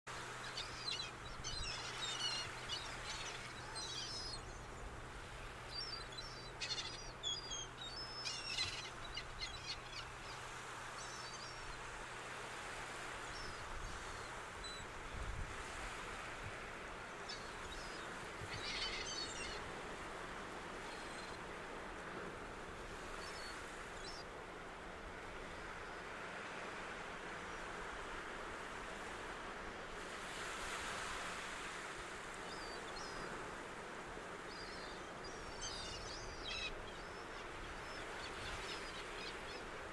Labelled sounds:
Yellow-legged Gull (Larus michahellis)
- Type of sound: call
- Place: Chipiona, Cádiz, Andalucía, Spain
- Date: 2015-12-12